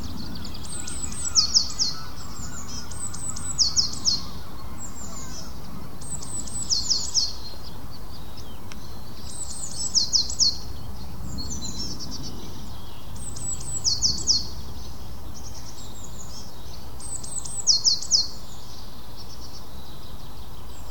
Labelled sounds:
Eurasian Blue Tit (Cyanistes caeruleus)
- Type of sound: call